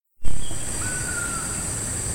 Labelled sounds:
Giant Pitta (Hydrornis caeruleus)